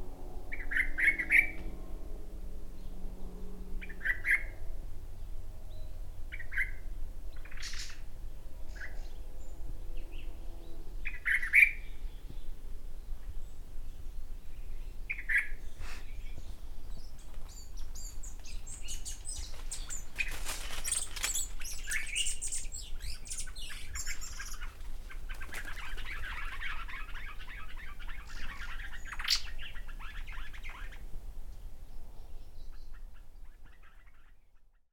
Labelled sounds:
White-spectacled Bulbul (Pycnonotus xanthopygos)
- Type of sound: call